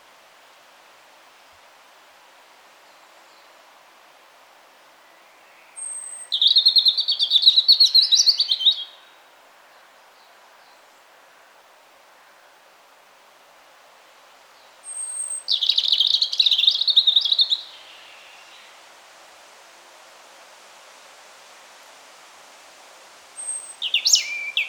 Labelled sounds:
European Robin (Erithacus rubecula)
- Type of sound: song